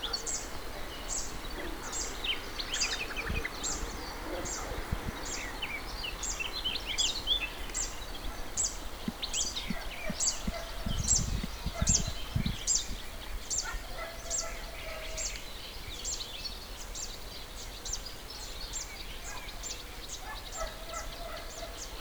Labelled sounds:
Zitting Cisticola (Cisticola juncidis)
- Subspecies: juncidis
- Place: Valle de Lecrín (near Padul), Granada, Andalucía, Spain
- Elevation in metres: 750
- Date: 2021-03-20 09:30